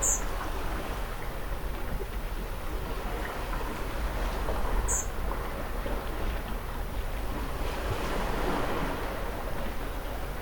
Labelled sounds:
Mediterranean Flycatcher (Muscicapa tyrrhenica)
- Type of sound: call